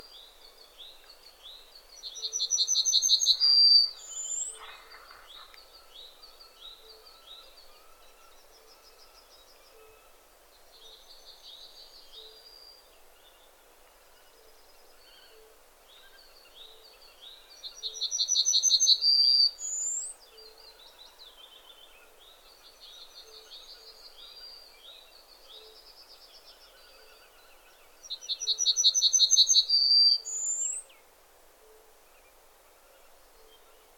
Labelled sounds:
Yellowhammer (Emberiza citrinella)
- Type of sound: song
- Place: Mścichy, Gmina Radziłów, grajewski, podlaskie, Poland
- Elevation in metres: 100
- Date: 2019-04-30 18:20